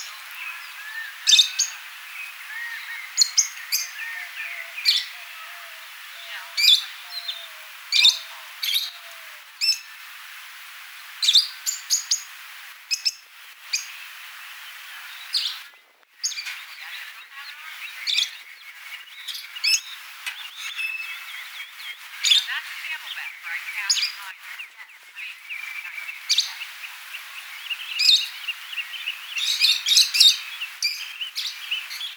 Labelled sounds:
Rosy-faced Lovebird (Agapornis roseicollis)
- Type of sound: call